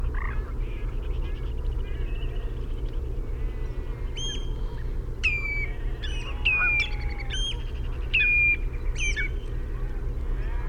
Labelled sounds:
Canada Goose (Branta canadensis)
- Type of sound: call
- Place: Suffolk Coastal District (near Gedgrave), Suffolk, England, United Kingdom
- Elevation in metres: 0
- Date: 2001-08-28
- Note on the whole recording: Canada goose soundscape ... Belpers Lagoon ... RSPB Havergate Island ... not filtered ... parabolic ... background noise